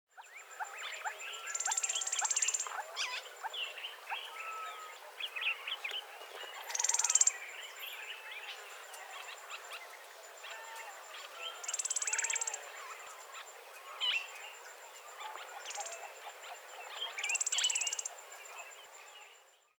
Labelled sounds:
Chestnut-crowned Sparrow-Weaver (Plocepasser superciliosus)
- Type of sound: call
- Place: Kepsir Escarpment, West Pokot County, Kenya
- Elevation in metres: 1700
- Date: 2018-11-08 16:00